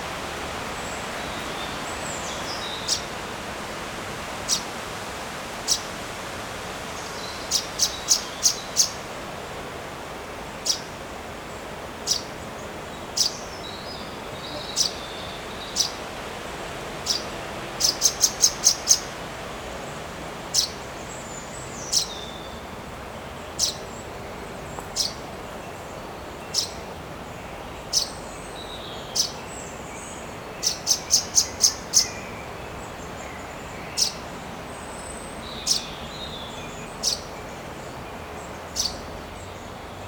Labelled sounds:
Common Chaffinch (Fringilla coelebs)
- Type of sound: begging call